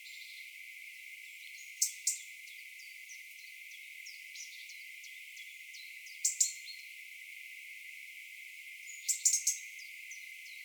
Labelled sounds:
European Robin (Erithacus rubecula)
- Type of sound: alarm call